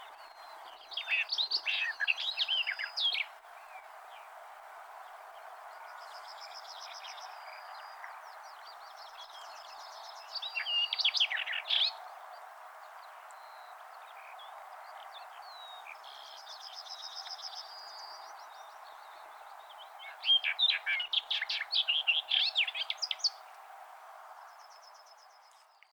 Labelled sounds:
Barred Warbler (Curruca nisoria)
- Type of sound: song